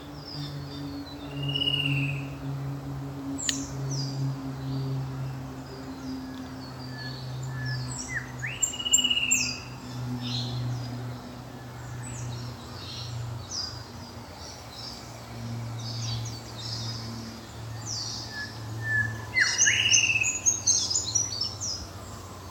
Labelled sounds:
Fan-tailed Cuckoo (Cacomantis flabelliformis)
- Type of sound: call
- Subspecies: flabelliformis
- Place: Aspley, Brisbane City, Queensland, Australia
- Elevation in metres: 30
- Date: 2020-06-17 10:43